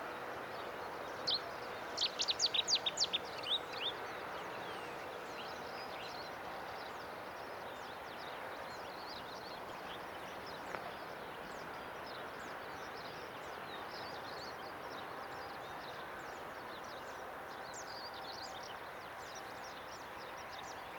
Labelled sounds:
Cetti's Warbler (Cettia cetti)
- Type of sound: song
- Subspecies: cetti
- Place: Imallalen, Province de Chtouka Ait Baha, Souss Massa, Morocco
- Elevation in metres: 10
- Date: 2022-03-02 09:00